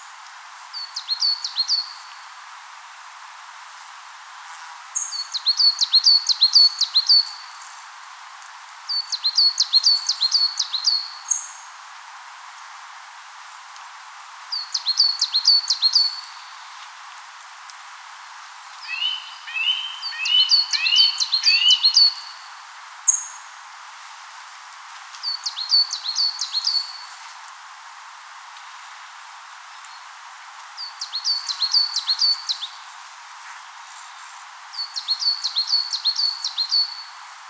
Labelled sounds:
Coal Tit (Periparus ater)
- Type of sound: song